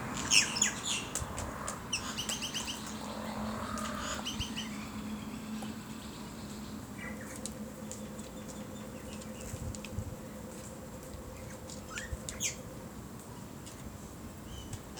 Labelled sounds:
Australian White Ibis (Threskiornis molucca)
- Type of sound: call